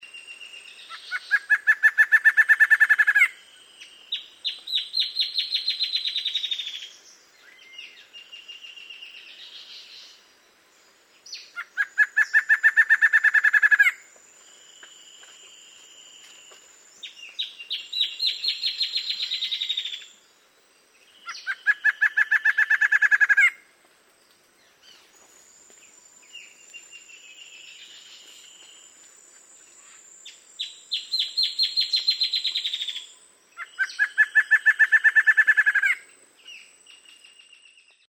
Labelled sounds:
Chestnut-backed Antshrike (Thamnophilus palliatus)
- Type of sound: song
- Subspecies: palliatus
- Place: Cristalino Jungle Lodge, MT, Brazil
- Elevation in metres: 250
- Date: 2003-11-26 07:54